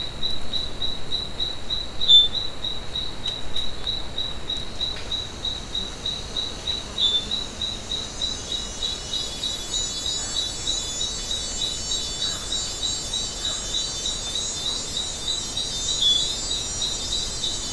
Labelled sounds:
Fiery-capped Manakin (Machaeropterus pyrocephalus)
- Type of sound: song